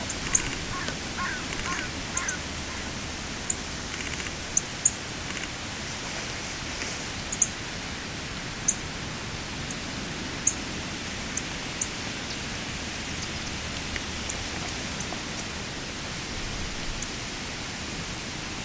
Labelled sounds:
Little Bunting (Emberiza pusilla)
- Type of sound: call
- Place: Ribe, Esbjerg Municipality, Region of Southern Denmark, Denmark
- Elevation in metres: 0
- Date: 2023-10-07 13:30